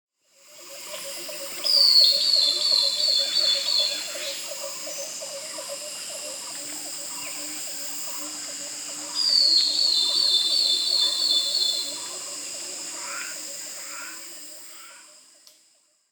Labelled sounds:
Long-tailed Broadbill (Psarisomus dalhousiae)
- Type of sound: song
- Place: Fraser's Hill, Pahang, Malaysia
- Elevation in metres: 1200
- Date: 2014-03-11 08:30